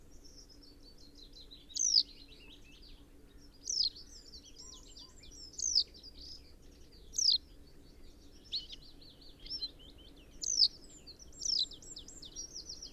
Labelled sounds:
Western Yellow Wagtail (Motacilla flava)
- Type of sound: call, flight call
- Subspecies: flavissima
- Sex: male
- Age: adult
- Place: Ryedale District (near Helperthorpe), North Yorkshire, England, United Kingdom
- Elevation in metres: 80
- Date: 2020-04-26 07:28
- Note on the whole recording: Yellow wagtail call ... dpa 4060s in parabolic on tripod to MixPre3 ... not edited ... background noise